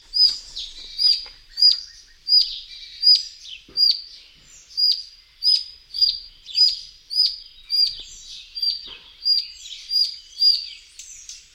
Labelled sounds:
Collared Flycatcher (Ficedula albicollis)
- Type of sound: alarm call, call
- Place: Białowieża, Podlaskie Voivodeship, Poland
- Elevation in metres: 150
- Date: 2011-05-22 07:00